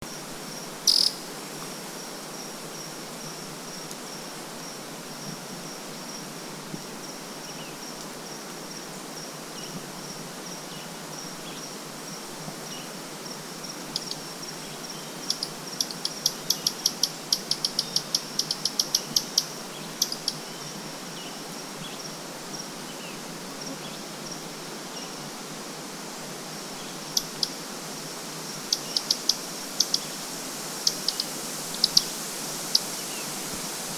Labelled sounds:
Common Tody-Flycatcher (Todirostrum cinereum)
- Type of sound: call, song
- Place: Porto Seguro, Bahia, Brazil
- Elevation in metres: 80
- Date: 2016-04-29 07:00
- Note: FCF01631 - Fonoteca Casa da Floresta